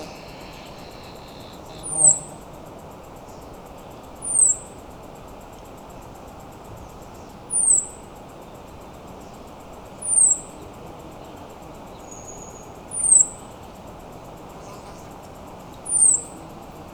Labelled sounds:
Cirl Bunting (Emberiza cirlus)
- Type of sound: alarm call